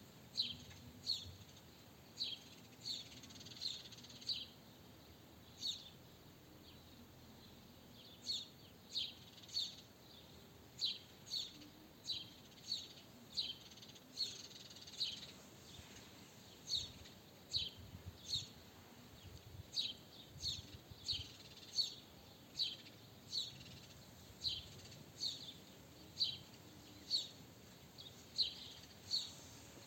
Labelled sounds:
House Sparrow (Passer domesticus)
- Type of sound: call